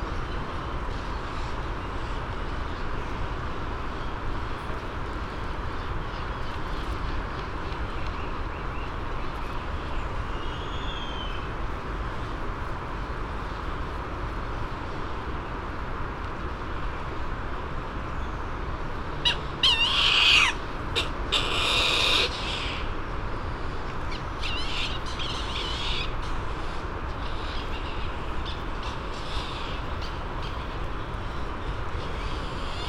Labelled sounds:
Bonin Petrel (Pterodroma hypoleuca)